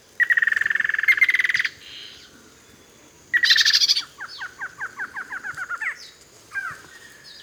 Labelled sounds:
Black-and-white Antbird (Myrmochanes hemileucus)
- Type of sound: song
- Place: Jaci-Paraná, Porto Velho, Rondônia, Brazil
- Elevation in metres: 120
- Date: 2023-09-26 08:30